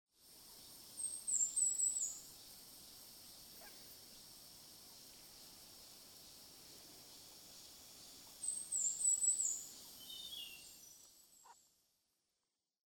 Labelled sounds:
Chestnut-crowned Warbler (Phylloscopus castaniceps)
- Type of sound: song
- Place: Baihualing, Gaoligong Shan, Yunnan, China
- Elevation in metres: 1930
- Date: 2008-05-24 13:05